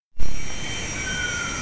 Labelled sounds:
Giant Pitta (Hydrornis caeruleus)
- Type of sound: call
- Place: Taman Negara, Pahang, Malaysia
- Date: 2019-04-23 12:06
- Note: Response to playback. Could not record entire call